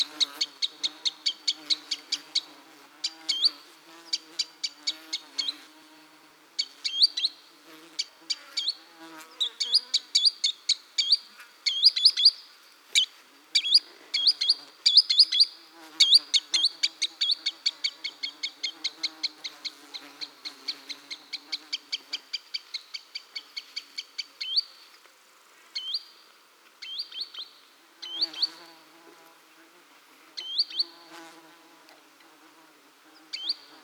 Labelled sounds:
Green Sandpiper (Tringa ochropus)
- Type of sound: call
- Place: Gorod Yakutsk, Sakha (Yakutiya) Republits, Russian Federation
- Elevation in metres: 160
- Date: 2017-07-02 14:30